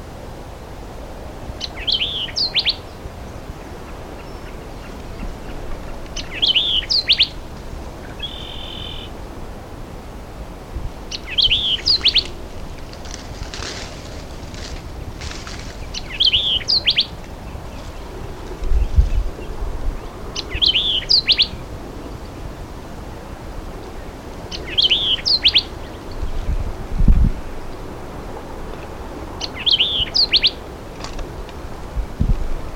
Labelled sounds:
White-eyed Vireo (Vireo griseus)
- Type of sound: song